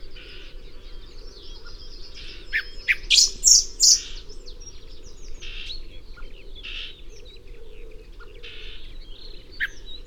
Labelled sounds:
Common Blackbird (Turdus merula)
- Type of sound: call
- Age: juvenile
- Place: Ryedale District (near Helperthorpe), North Yorkshire, England, United Kingdom
- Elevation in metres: 80
- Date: 2010-07-23 05:29
- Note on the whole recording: Blackbird calling ... not filtered ... parabolic